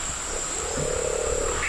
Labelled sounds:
Green Imperial Pigeon (Ducula aenea)
- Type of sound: call
- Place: Menanggol tributary, Lower Kinabatangan River, Sabah, Borneo, Malaysia
- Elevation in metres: 10
- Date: 2013-08-21 08:00